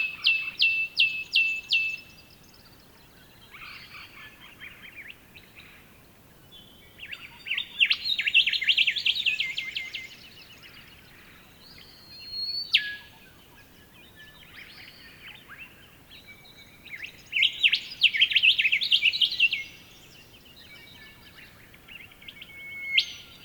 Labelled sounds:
Rufous Whistler (Pachycephala rufiventris)
- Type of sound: dawn song